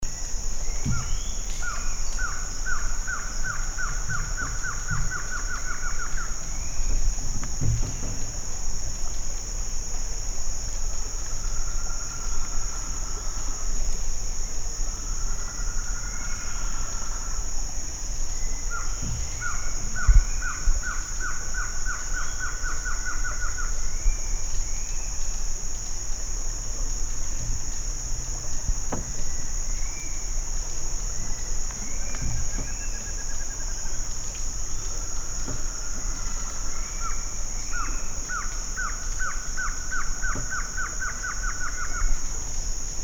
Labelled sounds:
Glossy Antshrike (Sakesphorus luctuosus)
- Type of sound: song
- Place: Rio Juinão, Fontanilhas, Juína, Mato Grosso, Brazil
- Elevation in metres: 260
- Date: 2012-01-16 08:00
- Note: Expedição chocante na comapanhia do meu amigo/irmão, Vitor Torga